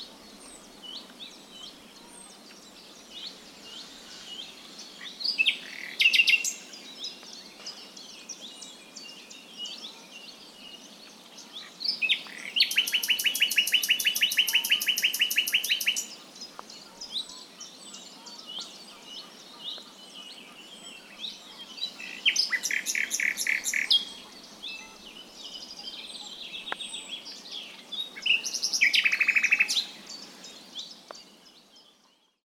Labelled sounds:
Common Nightingale (Luscinia megarhynchos)
- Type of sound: song